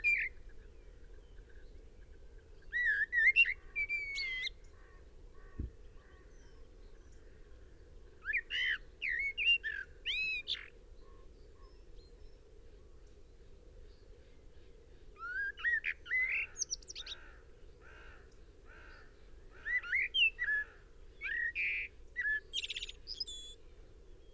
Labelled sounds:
Common Blackbird (Turdus merula)
- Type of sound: song
- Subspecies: merula
- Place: Ryedale District, (near Helperthorpe), North Yorkshire, England, United Kingdom
- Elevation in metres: 80
- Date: 2019-03-30 05:34